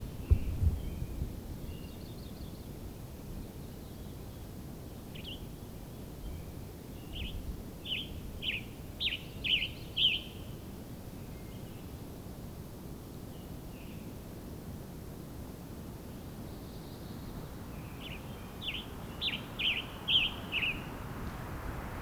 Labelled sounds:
Western Tanager (Piranga ludoviciana)
- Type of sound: song
- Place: Bowman Lake GNP, Flathead County, Montana, United States
- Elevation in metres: 1200
- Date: 2016-06-16 19:47